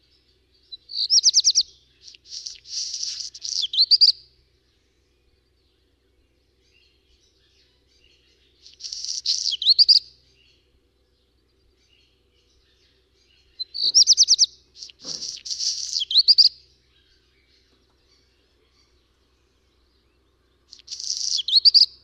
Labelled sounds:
Black Redstart (Phoenicurus ochruros)
- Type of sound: song